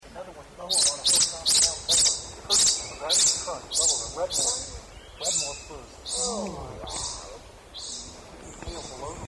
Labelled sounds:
Stella's Lorikeet (Charmosyna stellae)
- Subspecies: goliathina